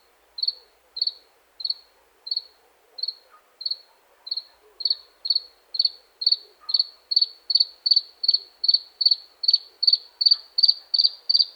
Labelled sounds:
Bluethroat (Luscinia svecica)
- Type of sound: song